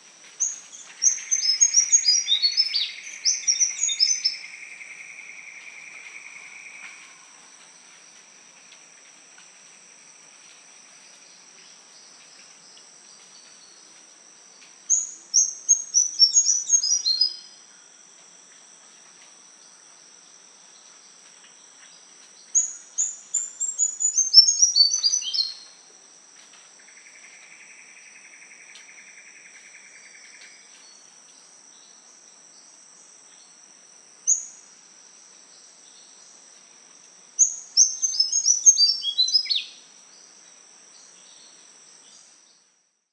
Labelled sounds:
Rufous Fantail (Rhipidura rufifrons)
- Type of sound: song